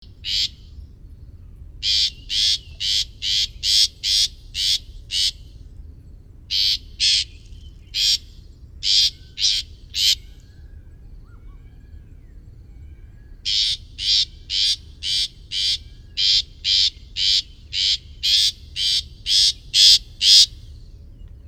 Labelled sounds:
Bay-backed Shrike (Lanius vittatus)
- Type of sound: call
- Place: Odxel, Goa, India
- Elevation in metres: 20
- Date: 2008-10-05 09:00